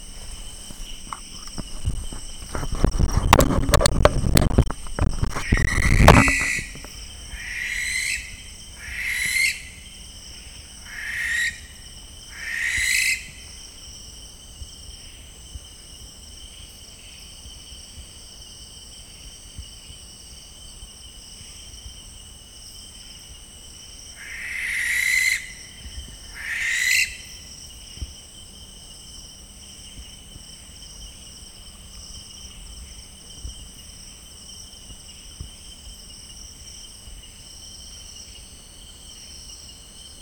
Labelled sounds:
Western Barn Owl (Tyto alba)
- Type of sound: call
- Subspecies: thomensis
- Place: Caué, São Tomé, Sao Tome
- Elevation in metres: 30
- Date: 2014-08-14 18:53
- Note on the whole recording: Considered by some as a seperate species: 'Sao Tomé Barn Owl' - endemic to Sao Tomé. (two birds were along the road some 2 kms south of the Mionga lodge)